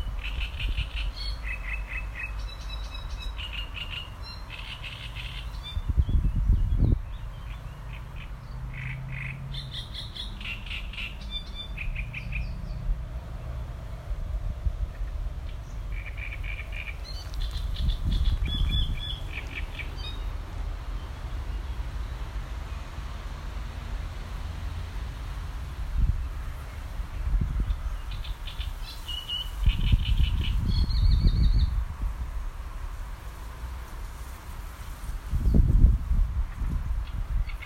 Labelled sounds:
Great Reed Warbler (Acrocephalus arundinaceus)
- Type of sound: song